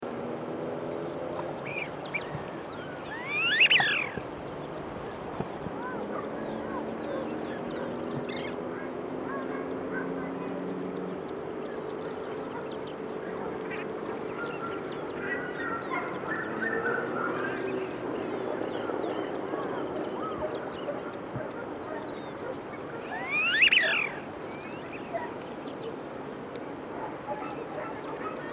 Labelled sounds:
Chiloe Wigeon (Mareca sibilatrix)
- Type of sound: call
- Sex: male
- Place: Laguna Nimez, Calafate, Santa Cruz, Argentina., Argentina
- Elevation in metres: 180
- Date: 2020-01-12 09:00